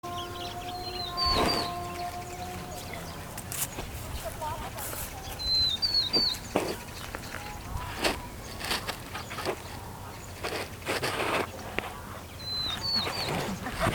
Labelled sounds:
Vinous-throated Parrotbill (Sinosuthora webbiana)
- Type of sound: song
- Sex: male
- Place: Khasan, Khasanskiy rayon, Primorskiy kray, Russian Federation
- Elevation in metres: 30
- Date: 2015-05-13 16:30